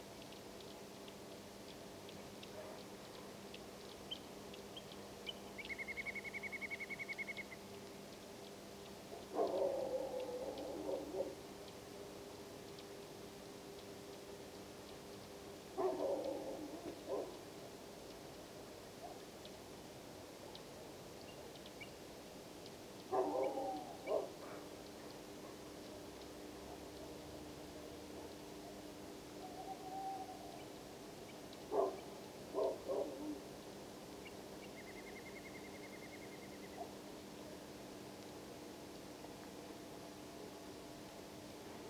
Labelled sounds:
Little Grebe (Tachybaptus ruficollis)
- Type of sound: nocturnal flight call
- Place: Arrondissement de Lons-le-Saunier (near Cernon), Jura, Bourgogne-Franche-Comté, France
- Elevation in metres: 650
- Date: 2023-03-18 19:30